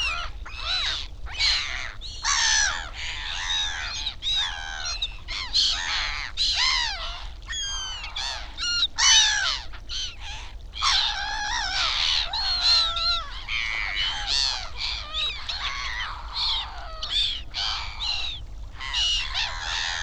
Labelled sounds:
Black-headed Gull (Chroicocephalus ridibundus)
- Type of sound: Different vocalizations